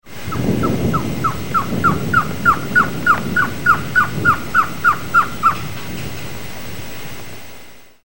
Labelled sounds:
Surucua Trogon (Trogon surrucura)
- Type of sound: song
- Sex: male
- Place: Itapecerica da Serra, SP, Brazil
- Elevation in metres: 900
- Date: 1991-04-01 09:00
- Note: male singing. background sound of the wind in the leaves of the forest